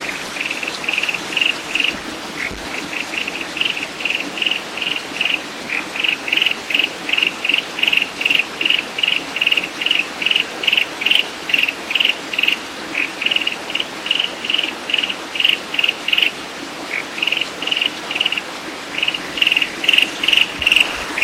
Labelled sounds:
Pale-faced Bulbul (Pycnonotus leucops)
- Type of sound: call
- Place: Mount Kinabalu, Mesilau Sector, Sabah, Borneo, Malaysia
- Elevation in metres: 1900
- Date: 2013-08-17 08:00
- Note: A pair foraging behind one of the buildings